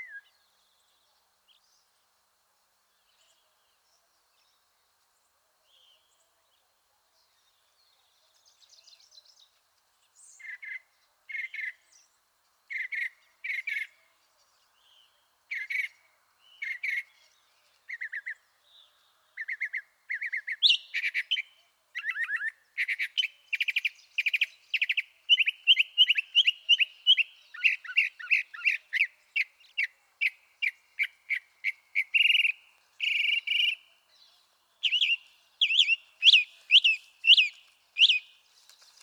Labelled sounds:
Northern Mockingbird (Mimus polyglottos)